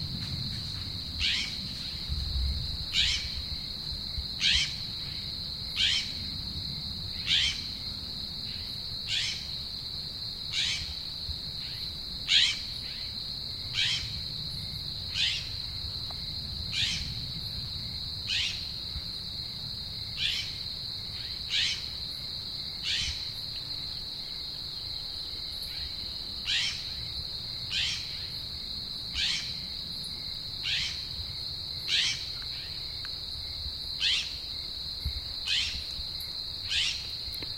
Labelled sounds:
California Scrub Jay (Aphelocoma californica)
- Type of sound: call